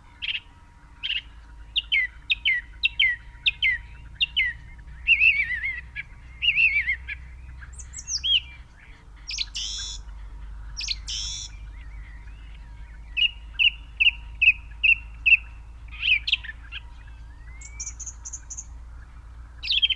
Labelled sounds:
Song Thrush (Turdus philomelos)
- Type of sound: song